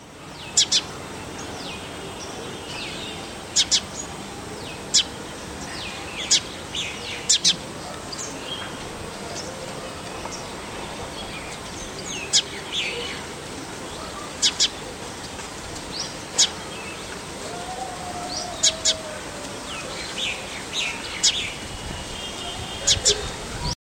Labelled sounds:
House Sparrow (Passer domesticus)
- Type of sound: call
- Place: Durgapur, Bardhaman, West Bengal, India
- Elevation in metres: 80
- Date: 2014-04-16 11:30